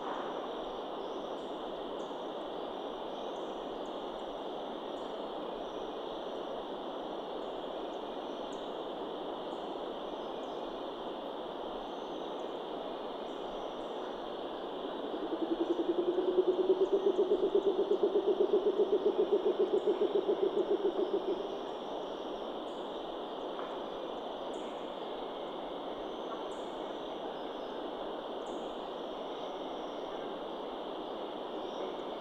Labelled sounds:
Usambara Eagle-Owl (Bubo vosseleri)
- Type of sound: song